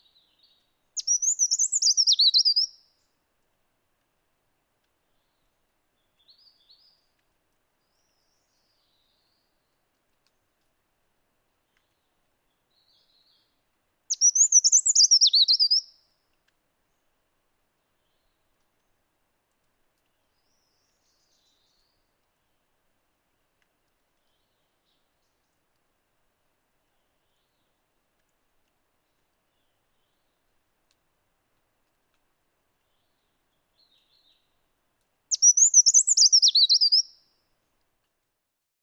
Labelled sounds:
Scaly-breasted Cupwing (Pnoepyga albiventer)
- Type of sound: song